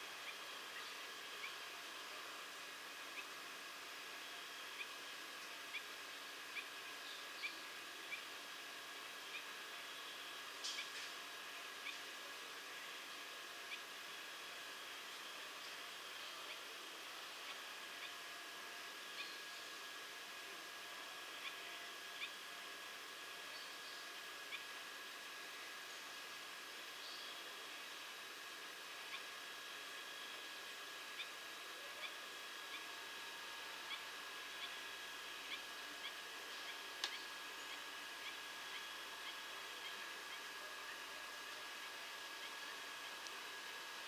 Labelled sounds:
Black-winged Stilt (Himantopus himantopus)
- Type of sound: nocturnal flight call